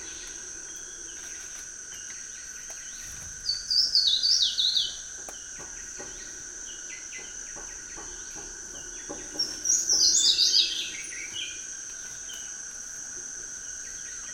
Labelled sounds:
Limestone Leaf Warbler (Phylloscopus calciatilis)
- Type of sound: song